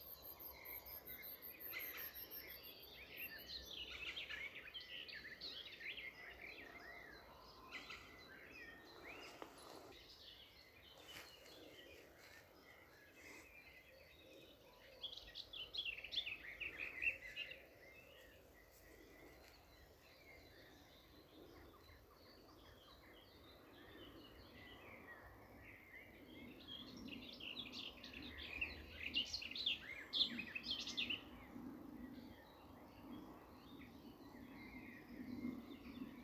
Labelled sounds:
Garden Warbler (Sylvia borin)
- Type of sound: song
- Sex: male
- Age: adult
- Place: Stiens, Leeuwarden, Friesland, Netherlands
- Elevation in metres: 0
- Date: 2021-05-19 21:07